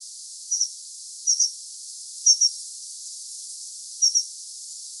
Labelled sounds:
Dunnock (Prunella modularis)
- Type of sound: flight call
- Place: Augsburg, Siebentischwald, naer Lech km:49, 8, Germany
- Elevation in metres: 500
- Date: 2013-10-03 17:30
- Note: in mixed forest with high rate of bushes...sound was trapped